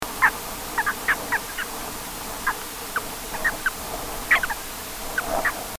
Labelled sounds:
Red Knot (Calidris canutus)
- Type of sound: chamado
- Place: Praia da Requenguela, Brazil
- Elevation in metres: 0
- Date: 2019-03-11 12:00